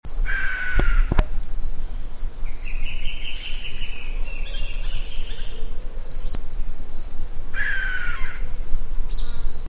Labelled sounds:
Golden-green Woodpecker (Piculus chrysochloros)
- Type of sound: call
- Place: Darien, El Salto Trail (28 km on road SE Meteti), Panama
- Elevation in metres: 50
- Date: 2011-11-11 10:20